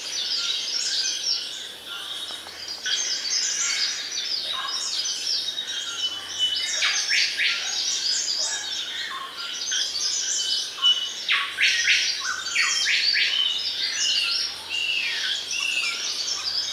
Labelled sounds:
Hooded Whistler (Pachycephala implicata)
- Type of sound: song